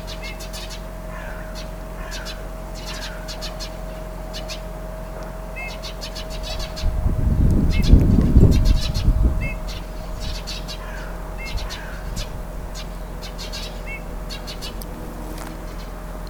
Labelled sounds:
Eurasian Tree Sparrow (Passer montanus)
- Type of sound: call